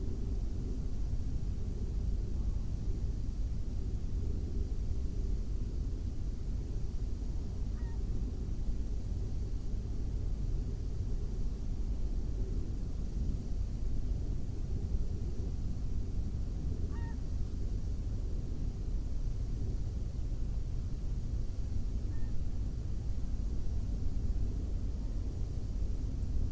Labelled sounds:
Greater White-fronted Goose (Anser albifrons)